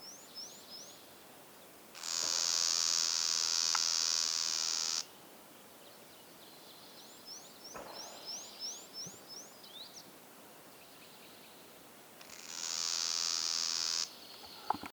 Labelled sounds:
Chinese Bush Warbler (Locustella tacsanowskia)
- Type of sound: song